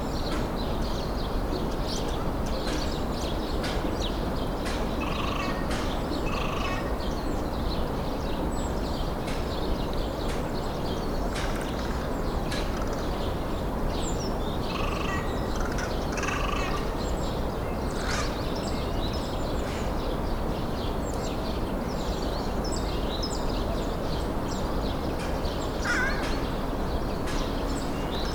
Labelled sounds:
Hooded Crow (Corvus cornix)